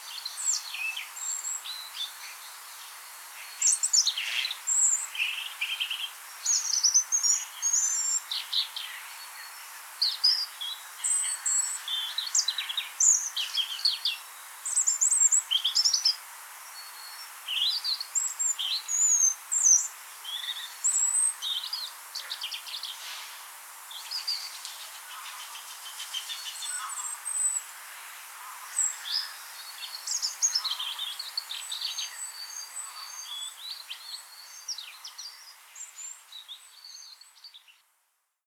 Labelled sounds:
European Robin (Erithacus rubecula)